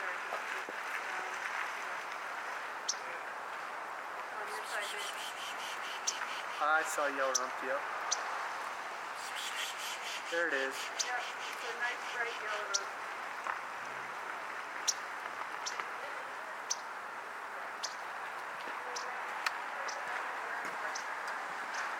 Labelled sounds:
Audubon's Warbler (Setophaga auduboni)
- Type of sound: call
- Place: Loveland, Larimer County, Colorado, United States
- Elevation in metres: 1500
- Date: 2015-12-27 15:00
- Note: Wintering bird in pines in a shopping center. Recording edited for clarity